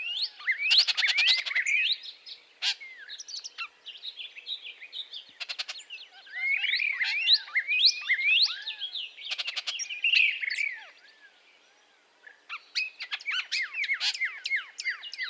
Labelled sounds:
Bullock's Oriole (Icterus bullockii)